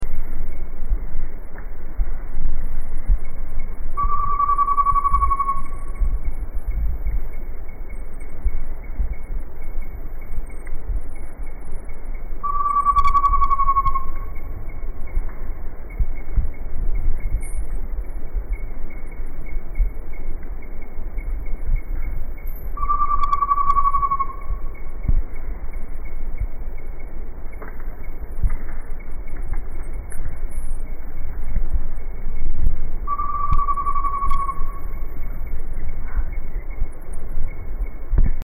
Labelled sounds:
Amazonian Pygmy Owl (Glaucidium hardyi)
- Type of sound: song
- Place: Presidente Figueiredo, Amazonas, Brazil
- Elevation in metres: 50
- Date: 2010-07-20 20:10
- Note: up 30m on the canopy forest